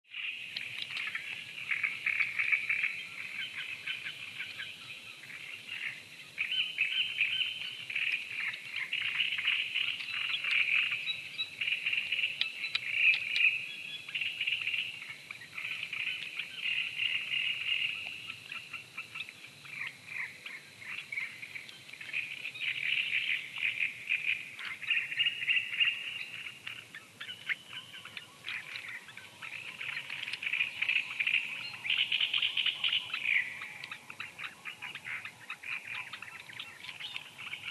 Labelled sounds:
Great Reed Warbler (Acrocephalus arundinaceus)
- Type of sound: song
- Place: Engures ezers, Latvia
- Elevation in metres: 0
- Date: 2015-05-16 22:00
- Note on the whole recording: Part of a 31 minutes recording. Recorded from webcam Bittern (Lielais dumpis), Lake Engure (N), Latvia